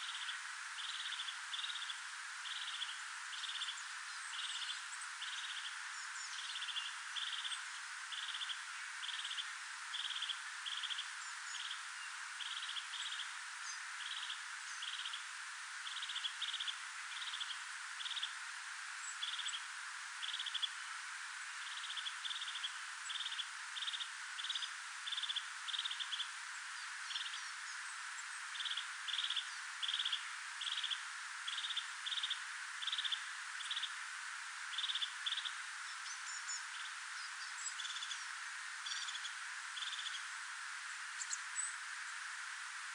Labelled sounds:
European Crested Tit (Lophophanes cristatus)
- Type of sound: song